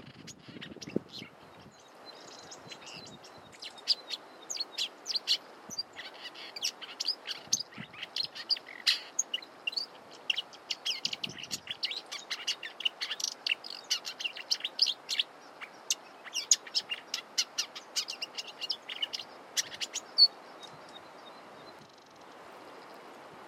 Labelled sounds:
Marsh Warbler (Acrocephalus palustris)
- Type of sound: song